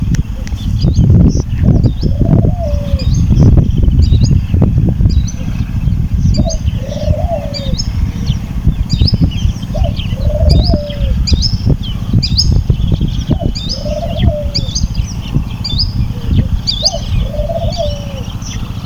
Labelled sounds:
Green Sandpiper (Tringa ochropus)
- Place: University Campus, Maiduguri, Borno, Nigeria
- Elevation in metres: 340
- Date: 2020-09-20 08:30
- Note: Was flying quite high in the sky and had a rather swift-like silhouette